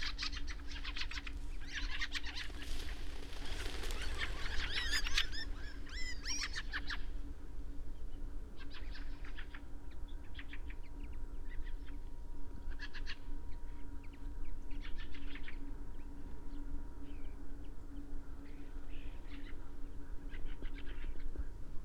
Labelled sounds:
Fieldfare (Turdus pilaris)